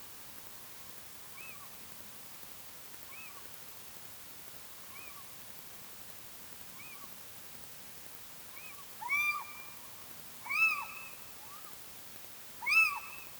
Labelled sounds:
Little Owl (Athene noctua)